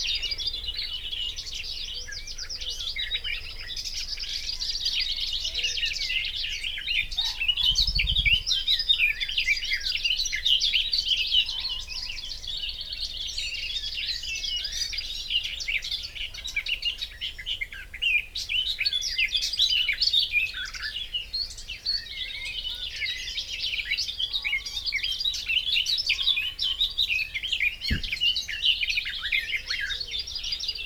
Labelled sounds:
Garden Warbler (Sylvia borin)
- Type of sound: song